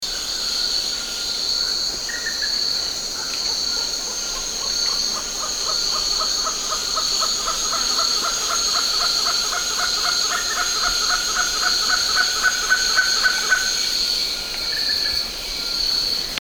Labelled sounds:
Grey-headed Kite (Leptodon cayanensis)
- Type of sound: call, song
- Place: Sena, Madre De Dios, Departamento de Pando, Bolivia
- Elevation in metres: 200
- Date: 2019-09-03 08:18